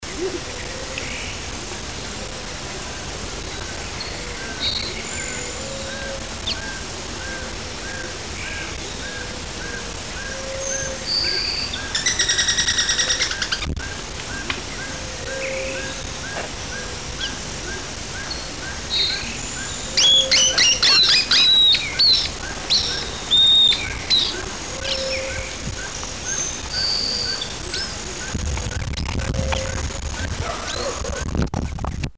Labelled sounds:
Two-banded Puffbird (Hypnelus bicinctus)
- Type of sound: song
- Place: Finca La Pradera, Parroquia Remolinos, Municipio Puerto Lopez, Meta, Colombia
- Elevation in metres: 400
- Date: 2000-04-17 11:00